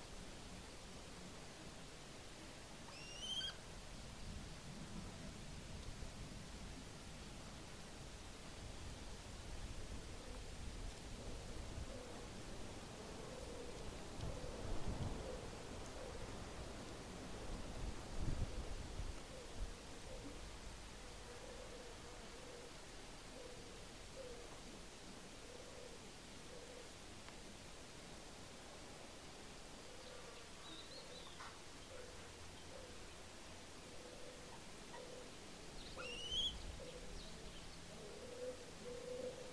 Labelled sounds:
Common Kestrel (Falco tinnunculus)
- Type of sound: call